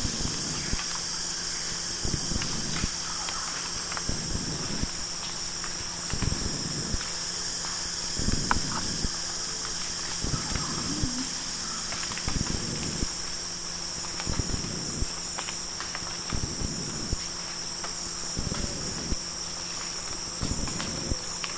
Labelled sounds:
Bat Hawk (Macheiramphus alcinus)
- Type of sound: call